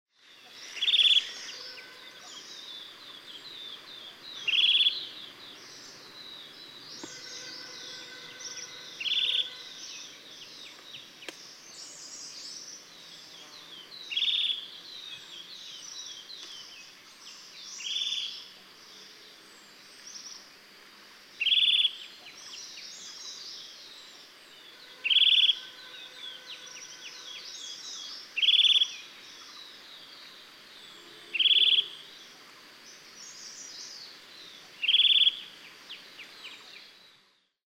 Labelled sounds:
Chestnut-bellied Nuthatch (Sitta cinnamoventris)
- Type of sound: call
- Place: Mohan area, Corbett NP buffer zone, Uttarakhand, India
- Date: 2019-04-10 17:00